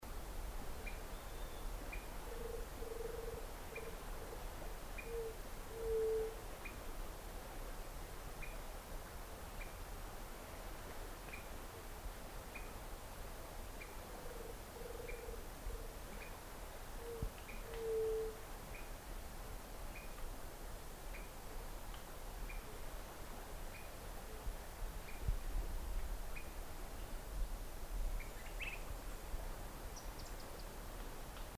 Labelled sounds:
Brown-crested Flycatcher (Myiarchus tyrannulus)
- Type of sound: call, song
- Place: Argentina Campo Avalos, Estancia San Pedro-rio Uruguay, Monte Caseros, Corrientes, Argentina
- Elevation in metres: 80
- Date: 2010-08-18